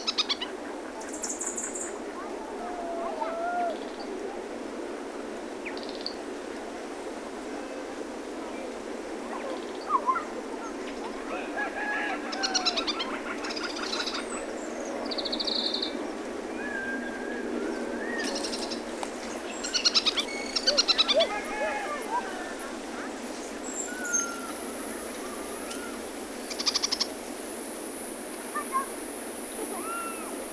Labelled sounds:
Brown-throated Martin (Riparia paludicola)
- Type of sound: flight call